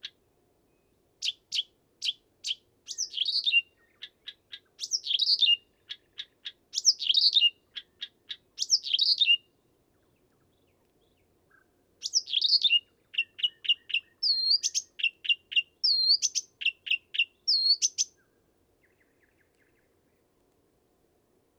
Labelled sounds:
Blyth's Reed Warbler (Acrocephalus dumetorum)
- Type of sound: song